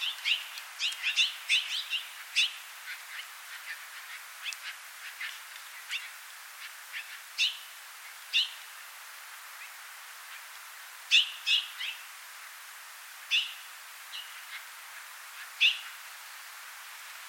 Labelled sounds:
Mexican Jay (Aphelocoma wollweberi)
- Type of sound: call